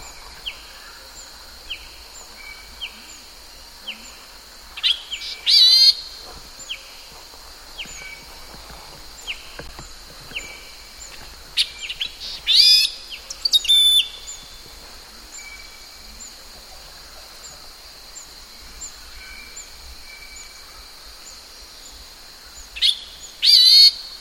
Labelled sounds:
Whitehead's Spiderhunter (Arachnothera juliae)
- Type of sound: call, song
- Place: Bakalalan, Sarawak, Borneo, Malaysia
- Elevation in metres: 1100
- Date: 2015-04-04 09:30